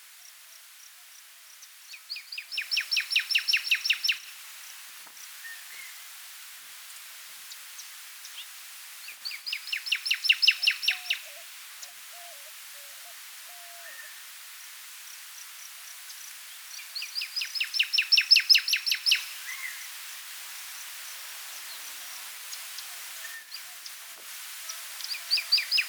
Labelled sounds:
Pyrrhuloxia (Cardinalis sinuatus)
- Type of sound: song